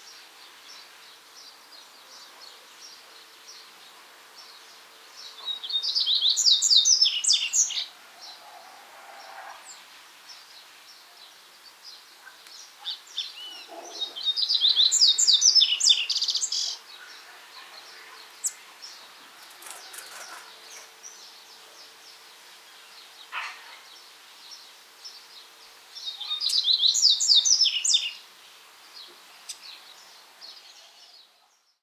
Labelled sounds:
Double-collared Seedeater (Sporophila caerulescens)
- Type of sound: song